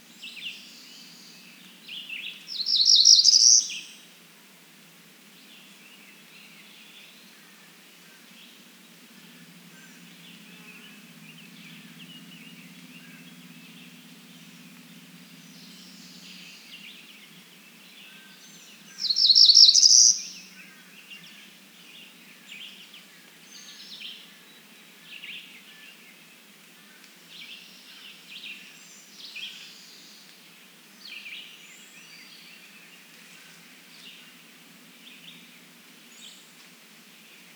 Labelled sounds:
Cerulean Warbler (Setophaga cerulea)
- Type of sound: song